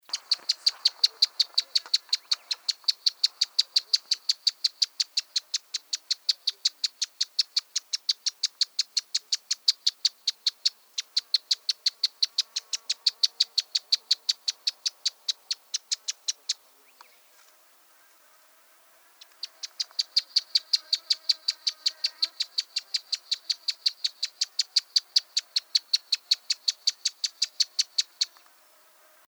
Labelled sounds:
Bolivian Earthcreeper (Tarphonomus harterti)
- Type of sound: song?
- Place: Middle Cerro Tunari, Cochabamba dept., Bolivia
- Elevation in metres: 3350
- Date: 2007-07-08 09:15
- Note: Response to playback from a bird (same as XC96634) perched about 2m up in short arid brush at edge of gully. Playback was of itself; notice the faster pace of notes compared to last cuts. This appears to be the highest elevation known for the species